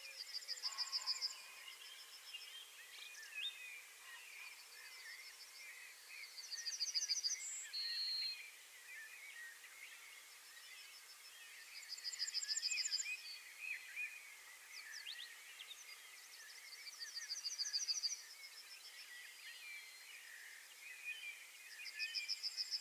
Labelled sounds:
Yellowhammer (Emberiza citrinella)
- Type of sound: song